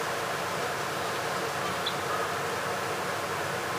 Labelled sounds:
Ortolan Bunting (Emberiza hortulana)
- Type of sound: nocturnal flight call
- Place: Montpellier, Hérault, Occitanie, France
- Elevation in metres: 40
- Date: 2022-09-11 03:17